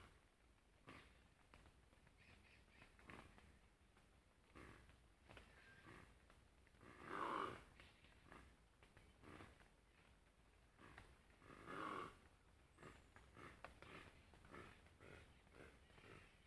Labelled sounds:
Horned Guan (Oreophasis derbianus)
- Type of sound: alarm call